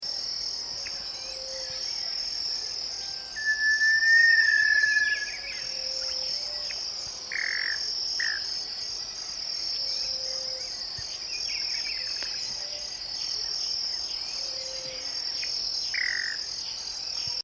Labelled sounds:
Slaty-headed Tody-Flycatcher (Poecilotriccus sylvia)
- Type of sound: call, song
- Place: Gran Sabana, Bolívar, Venezuela
- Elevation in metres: 650
- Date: 2011-04-10 06:04
- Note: Seen singing from perches and advancing by short flights, in area of 1-2m high, spiny bushes, separated by cattle grazing; trees to 10m nearby; bright dry am; single call, then 3 trills; evidence of range extension; ssp? Recording made after playback